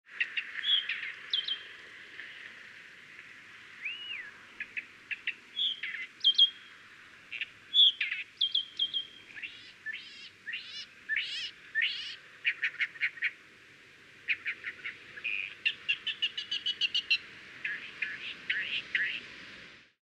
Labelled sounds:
Patagonian Mockingbird (Mimus patagonicus)
- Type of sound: song
- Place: Cafayate - Cachi road, Salta, Argentina
- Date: 2013-10-14 16:00